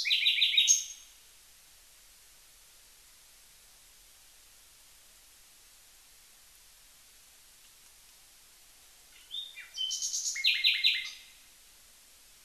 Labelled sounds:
Common Nightingale (Luscinia megarhynchos)
- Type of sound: song